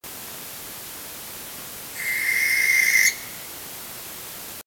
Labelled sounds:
Western Barn Owl (Tyto alba)
- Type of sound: nocturnal flight call
- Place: Great Britain (near Hexham), Northumberland, England, United Kingdom
- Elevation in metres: 150
- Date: 2022-08-13 00:30
- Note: Audiomoth recording - 32000 sample rate. -6dB normalisation, no other processing. In garden unattended. Very clear warm, still, night